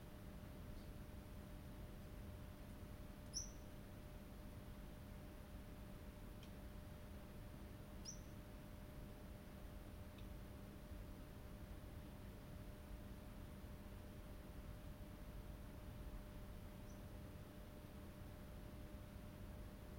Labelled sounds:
Black Redstart (Phoenicurus ochruros)
- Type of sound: nocturnal flight call
- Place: Kleve (near Weeze), Düsseldorf, Nordrhein-Westfalen, Germany
- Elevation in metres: 30
- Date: 2020-04-07 4:05